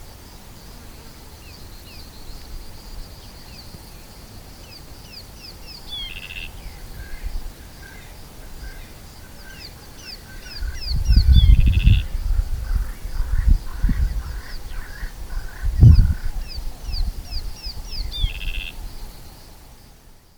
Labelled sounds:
Rattling Cisticola (Cisticola chiniana)
- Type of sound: song